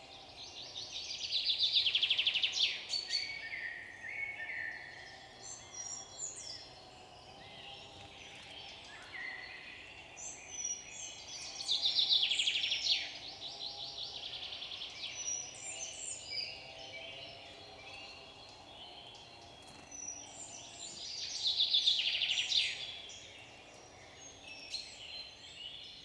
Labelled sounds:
Common Chaffinch (Fringilla coelebs)
- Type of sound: song